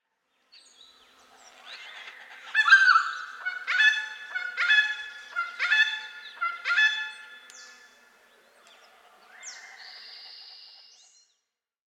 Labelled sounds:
Noisy Friarbird (Philemon corniculatus)
- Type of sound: song
- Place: Warrumbungle National Park, New South Wales, Australia
- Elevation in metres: 460
- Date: 2015-03-31 18:00